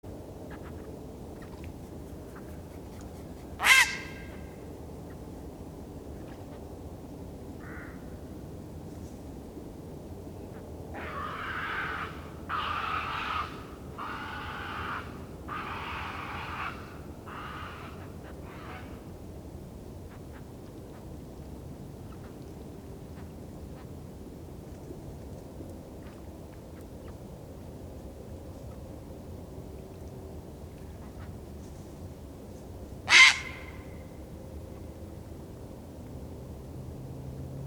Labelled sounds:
Grey Heron (Ardea cinerea)
- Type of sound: call
- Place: Cheboksarskiy Rayon, Chuvashia Republic, Russian Federation
- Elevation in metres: 60
- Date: 2019-09-06 10:00